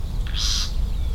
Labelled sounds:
Common Nightingale (Luscinia megarhynchos)
- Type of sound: alarm call, call
- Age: adult
- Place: Arrondissement de Poitiers (near Liniers), Vienne, Nouvelle-Aquitaine, France
- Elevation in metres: 120
- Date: 2023-06-23 08:30